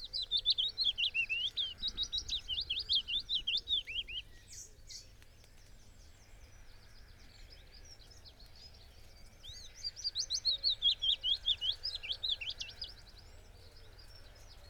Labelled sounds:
Willow Warbler (Phylloscopus trochilus)